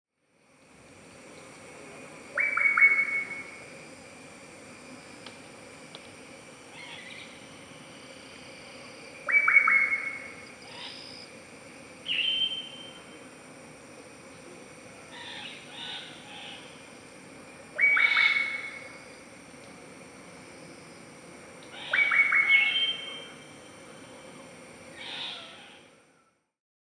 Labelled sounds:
Black Butcherbird (Melloria quoyi)
- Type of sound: call
- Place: near Malagufuk, Klasow Valley, Sorong, Papua Barat, Indonesia
- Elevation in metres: 100
- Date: 2019-08-17 07:30